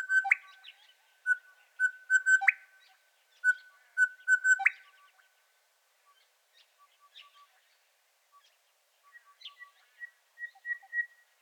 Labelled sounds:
Crested Bellbird (Oreoica gutturalis)
- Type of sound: song